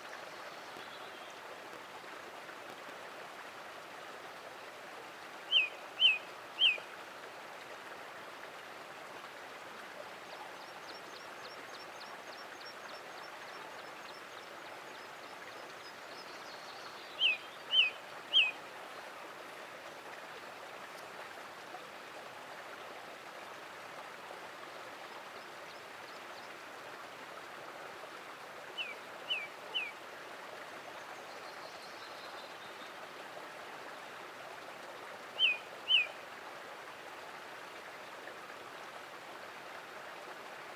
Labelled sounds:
Ring Ouzel (Turdus torquatus)
- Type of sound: song